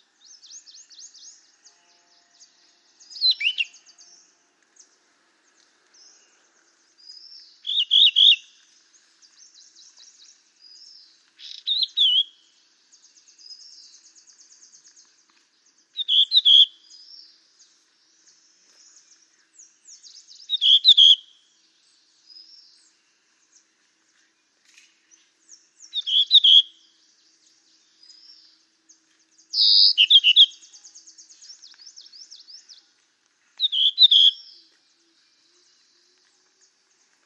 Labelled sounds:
Firethroat (Calliope pectardens)
- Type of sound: song